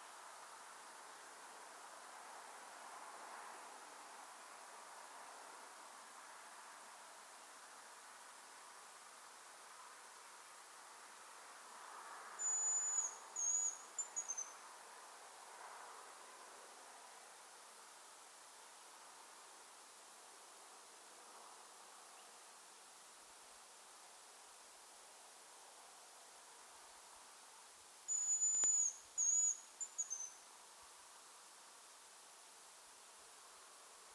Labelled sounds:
Hazel Grouse (Tetrastes bonasia)
- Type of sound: song